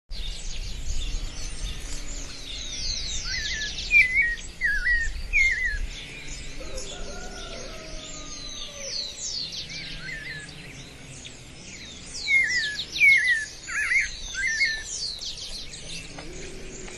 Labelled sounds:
White-necked Thrush (Turdus albicollis)
- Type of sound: song
- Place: Alrededores Paso Centurión, Cerro Largo, Uruguay
- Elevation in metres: 70
- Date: 2015-11-01 06:00